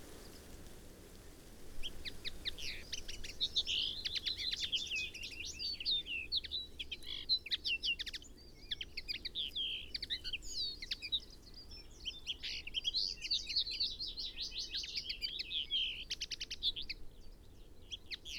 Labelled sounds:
Common Linnet (Linaria cannabina)
- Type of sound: song